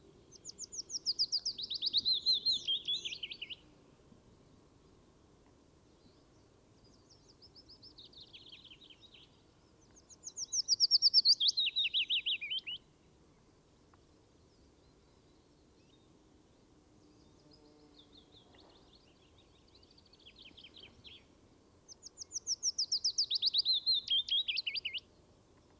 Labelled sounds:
Willow Warbler (Phylloscopus trochilus)
- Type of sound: song